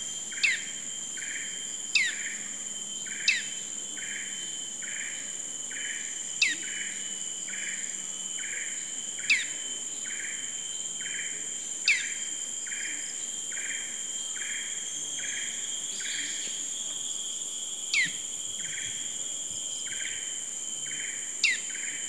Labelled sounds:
Dark-necked Tailorbird (Orthotomus atrogularis)
- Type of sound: call